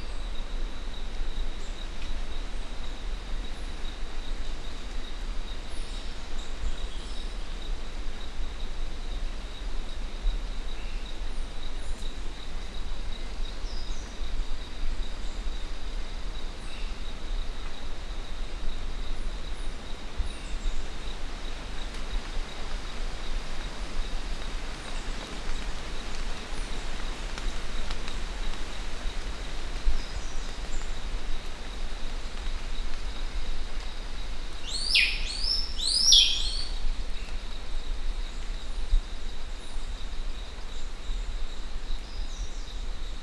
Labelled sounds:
Cinnamon-vented Piha (Lipaugus lanioides)
- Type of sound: song